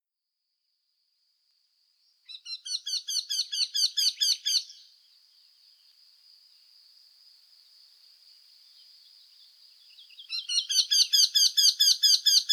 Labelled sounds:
Eurasian Wryneck (Jynx torquilla)
- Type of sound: song
- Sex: male
- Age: adult
- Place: Deelen, Ede, Gelderland, Netherlands
- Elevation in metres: 80
- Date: 2022-05-16 10:25